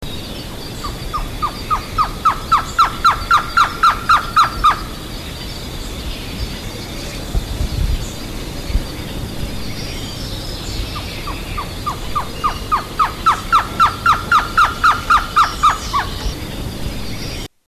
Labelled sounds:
Surucua Trogon (Trogon surrucura)
- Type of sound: song
- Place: Distrito São Luis, Londrina, Paraná, Brazil
- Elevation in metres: 500
- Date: 2009-08-13 10:42